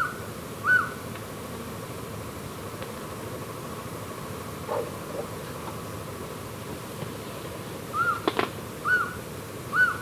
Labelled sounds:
Masked Trogon (Trogon personatus)
- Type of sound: song